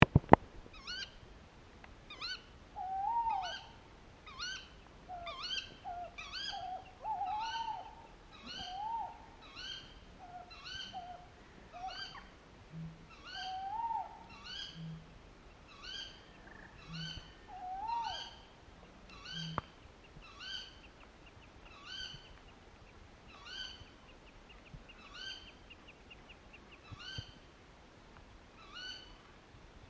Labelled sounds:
Tawny Owl (Strix aluco)
- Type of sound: call, song
- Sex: female, male
- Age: adult
- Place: Great Britain (near Coates), Cambridgeshire, England, United Kingdom
- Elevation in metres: 0
- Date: 2020-05-19 22:00
- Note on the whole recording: A pair getting excited and flying around their small Alder wood territory